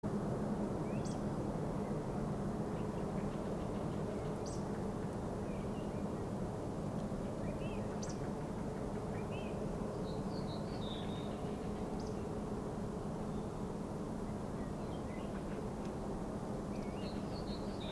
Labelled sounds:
Eurasian Woodcock (Scolopax rusticola)
- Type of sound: flight call
- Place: Cheboksary, gorod Cheboksary, Республика Чувашская - Чувашия, Russian Federation
- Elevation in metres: 190
- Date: 2020-04-15 03:30